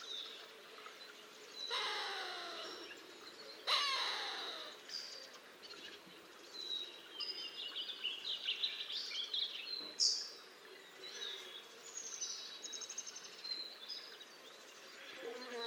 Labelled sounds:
Cooper's Hawk (Accipiter cooperii)
- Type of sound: call